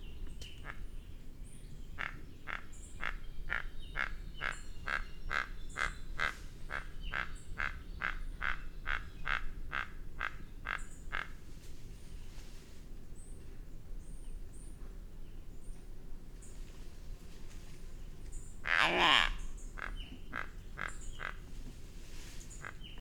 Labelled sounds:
Horned Guan (Oreophasis derbianus)